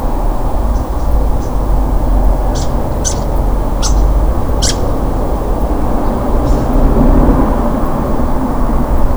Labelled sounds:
Common Starling (Sturnus vulgaris)
- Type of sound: flight call
- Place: Great Britain (near Highbridge), Somerset, England, United Kingdom
- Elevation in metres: 10
- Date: 2023-05-25 05:07
- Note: Shortly after civil twilight